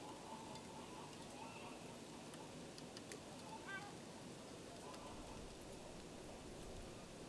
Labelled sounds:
Lesser Black-backed Gull (Larus fuscus)
- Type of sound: nocturnal flight call
- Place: Moeskroen, Henegouwen, Waals Gewest, Belgium
- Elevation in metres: 30
- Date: 2020-04-30 02:08